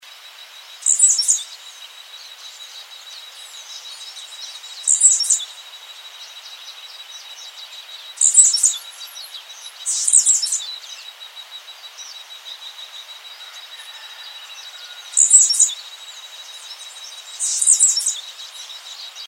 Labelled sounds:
Dull-colored Grassquit (Asemospiza obscura)
- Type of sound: song
- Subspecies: pauper
- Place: Tandayapa Valley, Pichincha, Ecuador
- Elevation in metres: 1520
- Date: 2001-02-11 07:00